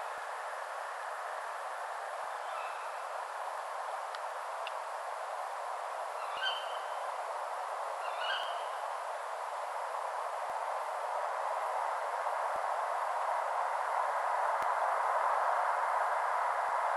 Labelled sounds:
Tawny Owl (Strix aluco)
- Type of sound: call